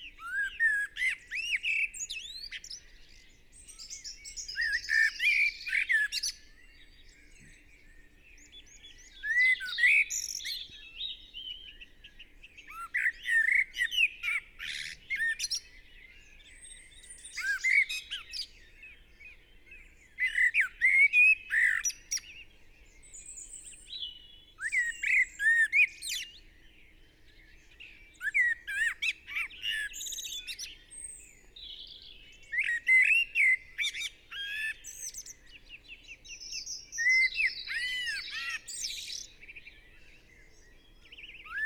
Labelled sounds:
Common Blackbird (Turdus merula)
- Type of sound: song